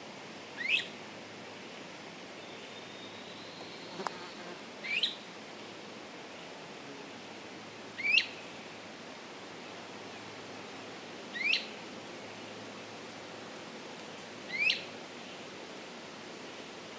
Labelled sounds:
Great Crested Flycatcher (Myiarchus crinitus)
- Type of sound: call